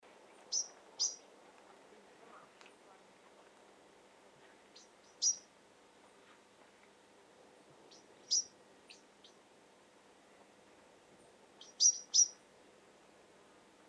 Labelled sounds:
Chinese Beautiful Rosefinch (Carpodacus davidianus)
- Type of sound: aberrant, call
- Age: adult
- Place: Beijing, Beijing Shi, China
- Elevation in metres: 800
- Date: 2021-04-08 09:00